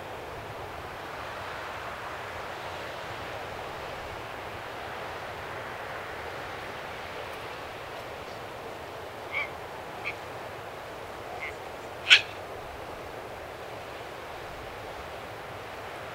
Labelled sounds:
Red-tailed Tropicbird (Phaethon rubricauda)